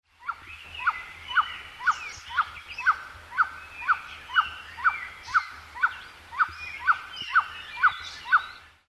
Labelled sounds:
Andean Guan (Penelope montagnii)
- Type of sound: call
- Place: Bogota, Quebrada la Vieja, Colombia
- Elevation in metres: 2900
- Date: 2000-12-12 05:00
- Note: This may be a flock-assembling call